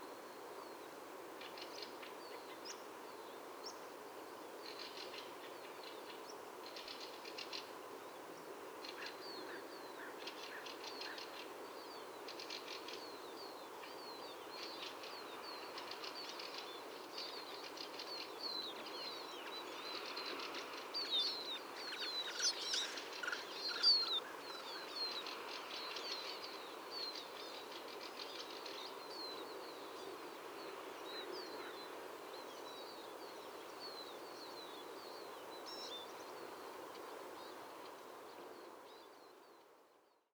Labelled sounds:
Eurasian Siskin (Spinus spinus)